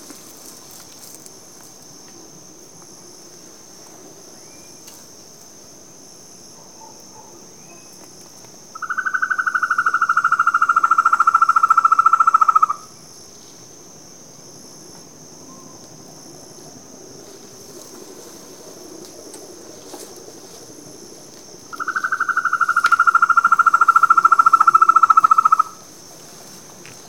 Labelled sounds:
Masked Antpitta (Hylopezus auricularis)
- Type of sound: song